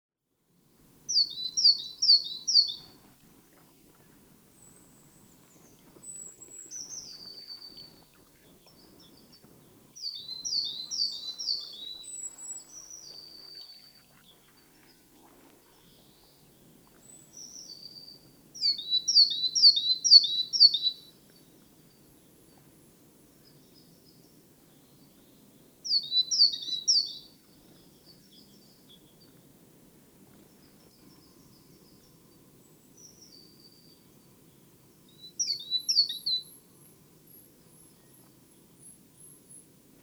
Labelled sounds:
Great Tit (Parus major)
- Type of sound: song
- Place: Stange, Hedmark, Norway
- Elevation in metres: 150
- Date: 2018-04-01 11:50